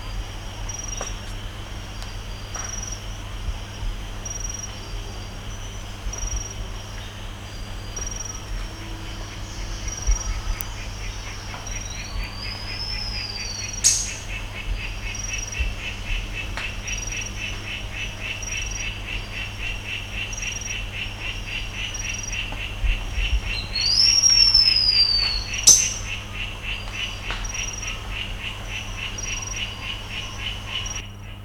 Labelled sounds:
Red-capped Manakin (Ceratopipra mentalis)
- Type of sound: call